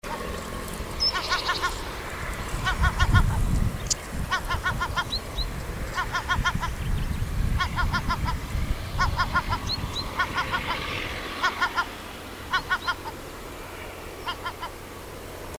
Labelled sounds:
Yellow-legged Gull (Larus michahellis)
- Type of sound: call
- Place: Etang de Gruissan, Gruissan, Languedoc-Rousillon, France
- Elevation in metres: 0
- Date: 2011-05-13
- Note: Several of these gulls seen here